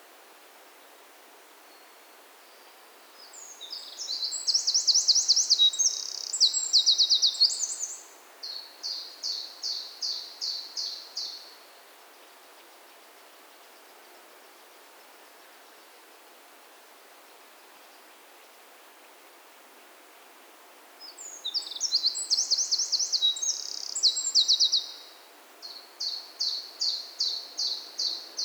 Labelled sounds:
Eurasian Wren (Troglodytes troglodytes)
- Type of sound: song